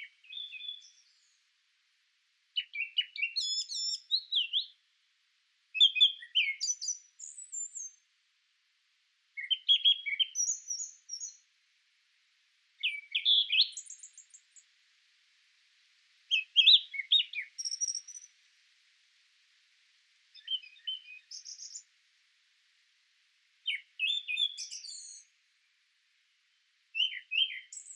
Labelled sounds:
Japanese Thrush (Turdus cardis)
- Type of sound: song